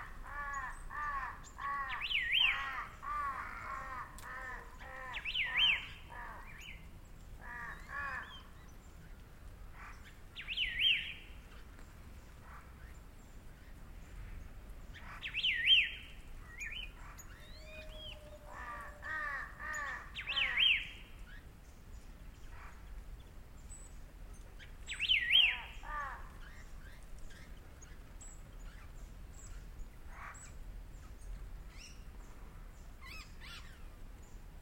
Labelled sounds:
Variegated Laughingthrush (Trochalopteron variegatum)